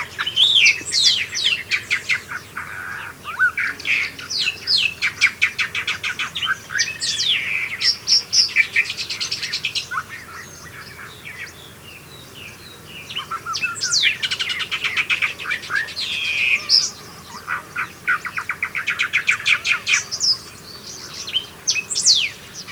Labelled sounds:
Long-tailed Mockingbird (Mimus longicaudatus)
- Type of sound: song